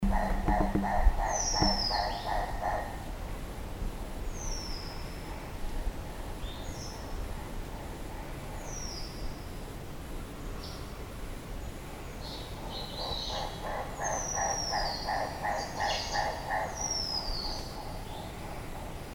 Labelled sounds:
Knysna Turaco (Tauraco corythaix)
- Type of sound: call
- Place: Nature's Valley Rest Camp (near Kurland), South Cape DC, Western Cape, South Africa
- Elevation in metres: 0
- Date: 2017-03-14 12:30